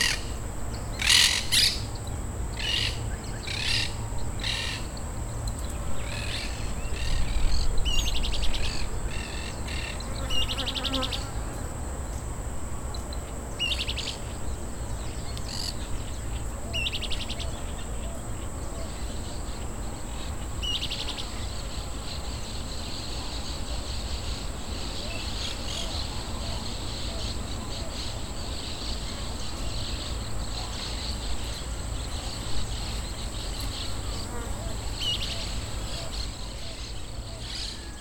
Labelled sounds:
Bran-colored Flycatcher (Myiophobus fasciatus)
- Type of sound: song